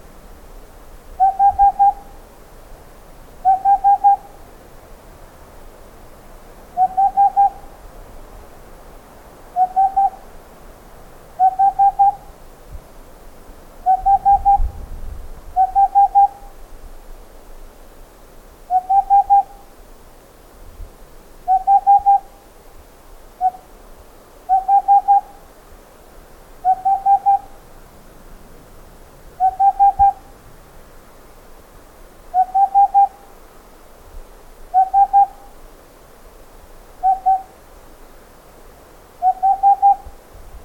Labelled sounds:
Boreal Owl (Aegolius funereus)
- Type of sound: song